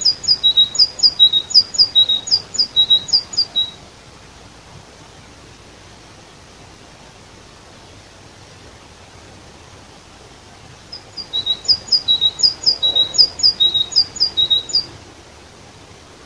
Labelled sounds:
Great Tit (Parus major)
- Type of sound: song